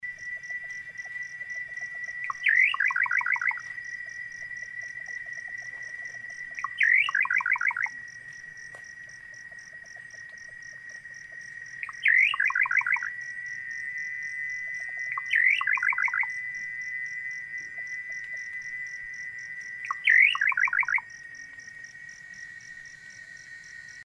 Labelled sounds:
Little Nightjar (Setopagis parvula)
- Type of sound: song
- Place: Estação Ecológica Estadual de Guaxindiba, São Francisco de Itabapoana, Rio de Janeiro, Brazil
- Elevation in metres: 40
- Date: 2016-11-12 19:10